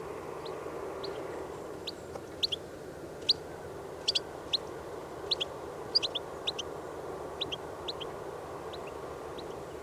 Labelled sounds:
European Goldfinch (Carduelis carduelis)
- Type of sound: flight call
- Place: Carolles, Manche, Normandie, France
- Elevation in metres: 50
- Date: 2021-11-09 07:30